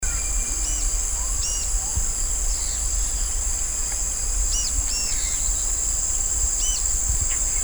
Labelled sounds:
Moustached Treeswift (Hemiprocne mystacea)
- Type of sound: call
- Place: near Wailebed, Batanta Island, Papua Barat, Indonesia
- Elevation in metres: 50
- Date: 2008-08-28